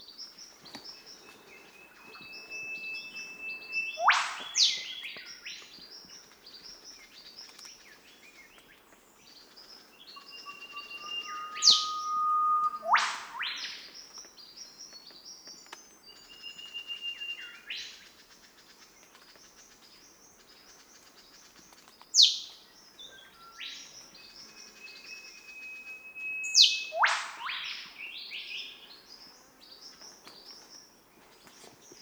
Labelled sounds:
Rufous Scrubbird (Atrichornis rufescens)
- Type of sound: song
- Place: Upper Horseshoe Creek, Kyogle Council, New South Wales, Australia
- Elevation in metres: 1100
- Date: 2022-12-11 08:30
- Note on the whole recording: bird on ground or near ground in dense vine thicket, 5-10m distant, single note calls